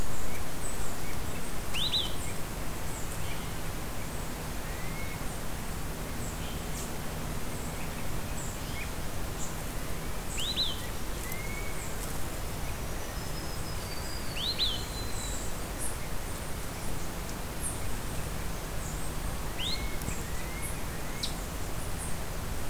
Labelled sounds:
Long-tailed Tyrant (Colonia colonus)
- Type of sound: call, song
- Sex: male
- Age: adult
- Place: Bocaina de Minas, Minas Gerais, Brazil
- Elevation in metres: 1100
- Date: 2023-07-15 07:00